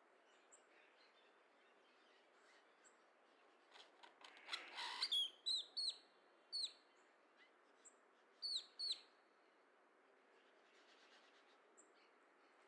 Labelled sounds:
Great-tailed Grackle (Quiscalus mexicanus)
- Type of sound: song